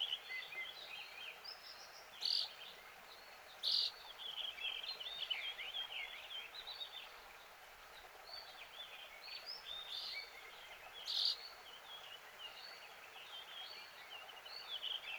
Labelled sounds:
Blue Rock Thrush (Monticola solitarius)